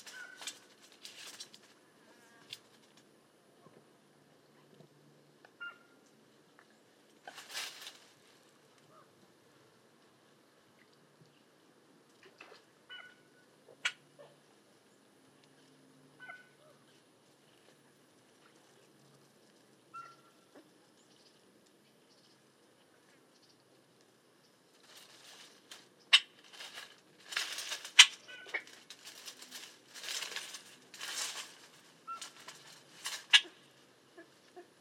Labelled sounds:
Pied-billed Grebe (Podilymbus podiceps)